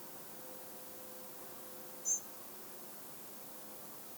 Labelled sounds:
European Robin (Erithacus rubecula)
- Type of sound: flight call, nocturnal flight call
- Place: Arnhem, Arnhem, Gelderland, Netherlands
- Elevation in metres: 10
- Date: 2019-08-27 04:41